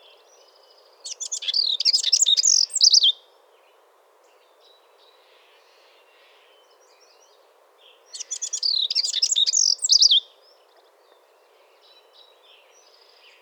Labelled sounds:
House Wren (Troglodytes aedon)
- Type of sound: song